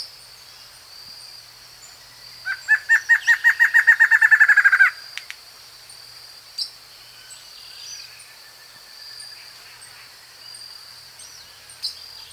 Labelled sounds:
Chestnut-backed Antshrike (Thamnophilus palliatus)
- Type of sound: song